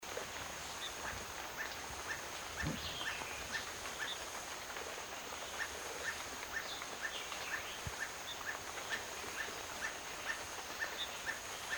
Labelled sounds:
Emerald Toucanet (Aulacorhynchus prasinus)
- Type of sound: song
- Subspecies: virescens
- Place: Rio Bravo Research Area, Orange Walk Dist., Belize
- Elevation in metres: 100
- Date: 1994-03-10